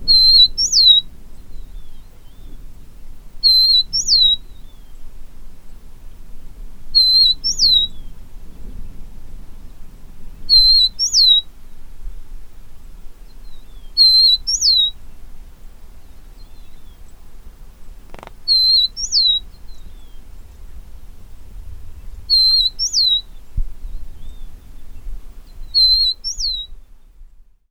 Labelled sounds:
Rufous-naped Lark (Mirafra africana)
- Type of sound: song